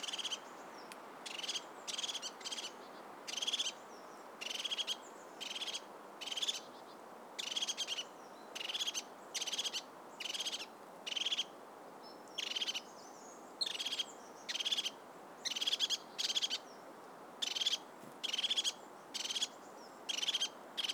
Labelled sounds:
European Crested Tit (Lophophanes cristatus)
- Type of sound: alarm call